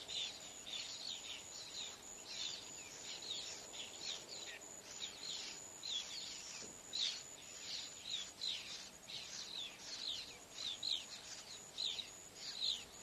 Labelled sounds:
Whiskered Tern (Chlidonias hybrida)